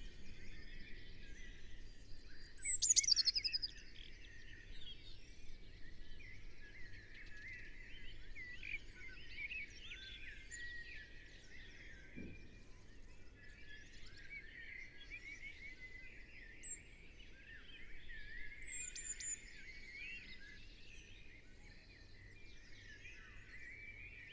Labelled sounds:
Eurasian Blue Tit (Cyanistes caeruleus)
- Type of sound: call